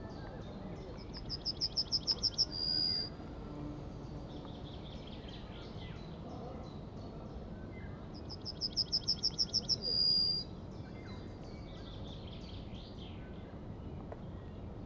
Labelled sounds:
Yellowhammer (Emberiza citrinella)
- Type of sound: song
- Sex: male
- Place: Drohovyzh, Mykolaivs'kyi district, L'vivs'ka oblast, Ukraine
- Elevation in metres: 260
- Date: 2021-05-23 11:00